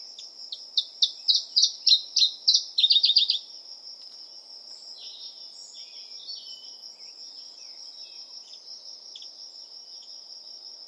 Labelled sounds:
Iberian Chiffchaff (Phylloscopus ibericus)